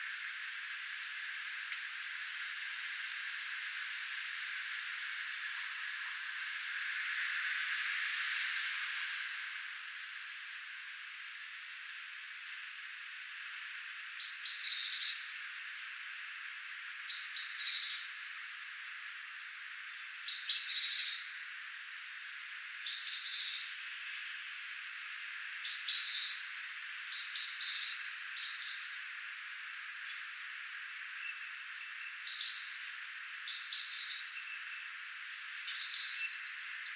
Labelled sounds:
Eurasian Blue Tit (Cyanistes caeruleus)
- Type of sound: song